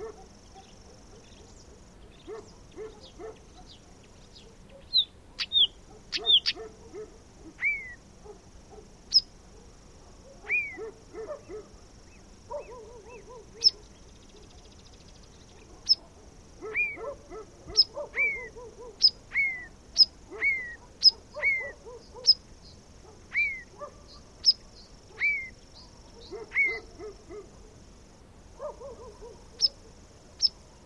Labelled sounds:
Blyth's Reed Warbler (Acrocephalus dumetorum)
- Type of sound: song